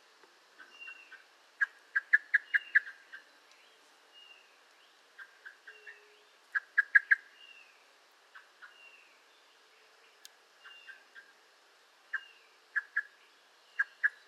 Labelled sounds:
Rufous-backed Thrush (Turdus rufopalliatus)